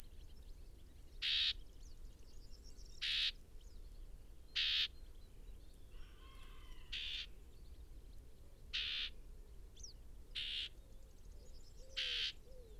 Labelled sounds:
Common Whitethroat (Curruca communis)
- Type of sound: call
- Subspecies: communis
- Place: Ryedale District (near West Heslerton), North Yorkshire, England, United Kingdom
- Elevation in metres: 170
- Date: 2018-07-24 06:10